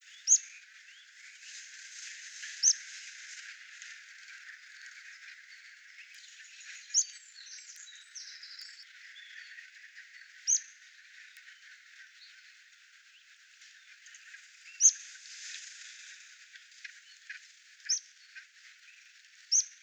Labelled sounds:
Water Pipit (Anthus spinoletta)
- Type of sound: call
- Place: Lelystad, Lelystad, Flevoland, Netherlands
- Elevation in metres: 0
- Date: 2015-04-06 16:51